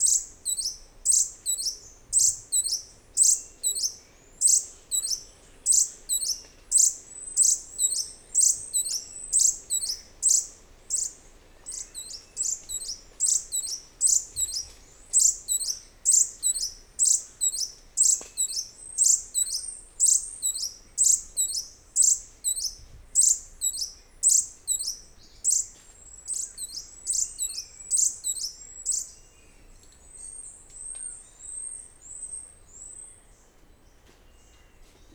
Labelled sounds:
Great-billed Hermit (Phaethornis malaris)
- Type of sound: song